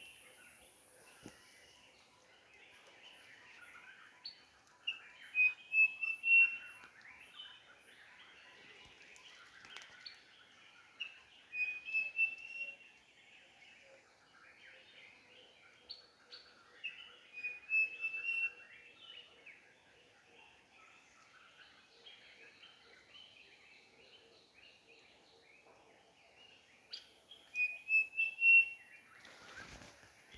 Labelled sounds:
Scaly-breasted Illadopsis (Illadopsis albipectus)